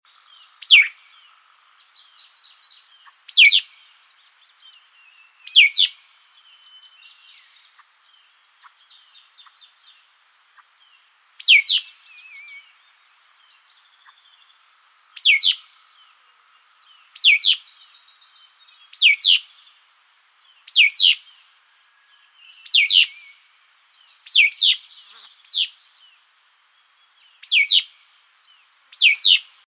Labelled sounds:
White-browed Laughingthrush (Pterorhinus sannio)
- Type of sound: call
- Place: Ham Rong Botanical Gardens, Sa Pa, Vietnam
- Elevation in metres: 1600
- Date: 2010-03-26